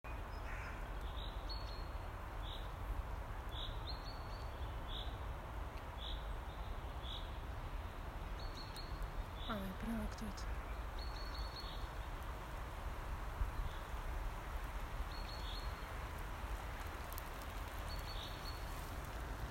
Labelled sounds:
Common Chaffinch (Fringilla coelebs)
- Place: Dubna, Gorod Dubna, Moskovskaya oblast', Russian Federation
- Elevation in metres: 120
- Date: 2021-04-24 18:30
- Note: several species: hoodie, great tit and the third one is unknown